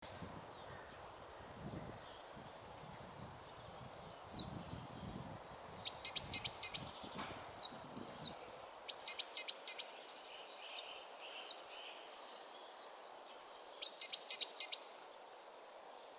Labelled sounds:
Great Tit (Parus major)
- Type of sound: song
- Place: Balatonlelle, Fonyódi, Somogy County, Hungary
- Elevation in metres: 20
- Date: 2018-04-01 13:30